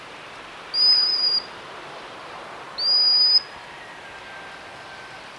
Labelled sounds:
Common Sandpiper (Actitis hypoleucos)
- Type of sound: call
- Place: Achada Fazenda, Santa Cruz, Cape Verde
- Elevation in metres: 10
- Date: 2022-04-18 06:50